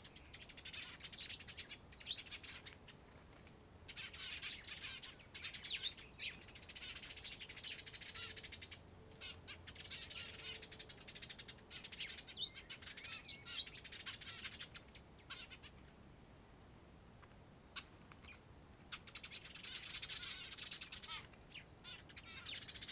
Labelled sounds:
Eurasian Tree Sparrow (Passer montanus)